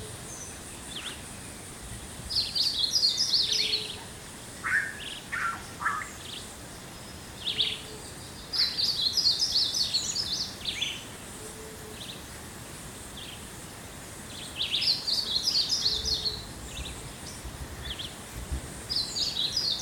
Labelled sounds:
Blackish-blue Seedeater (Amaurospiza moesta)
- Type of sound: song